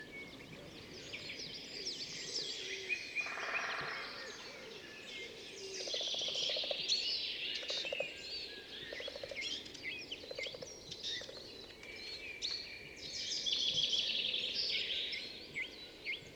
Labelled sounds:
Eurasian Three-toed Woodpecker (Picoides tridactylus)
- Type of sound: drumming
- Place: Bellefontaine, Jura, Bourgogne-Franche-Comté, France
- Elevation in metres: 1300
- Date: 2021-04-19 06:30